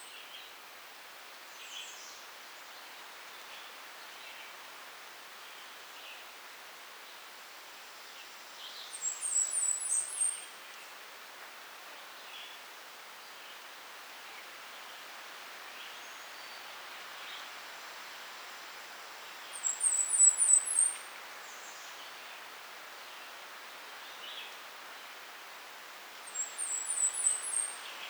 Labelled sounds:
Blackburnian Warbler (Setophaga fusca)
- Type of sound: song